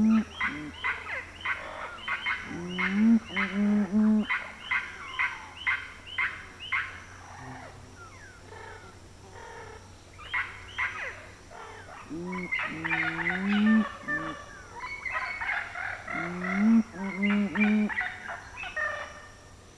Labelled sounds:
Crestless Curassow (Mitu tomentosum)
- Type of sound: song